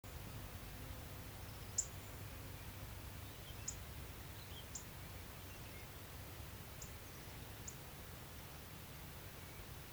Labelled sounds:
Hawfinch (Coccothraustes coccothraustes)
- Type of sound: flight call
- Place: Mêda, Mêda, Guarda, Portugal
- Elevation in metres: 600
- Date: 2019-03-09 17:30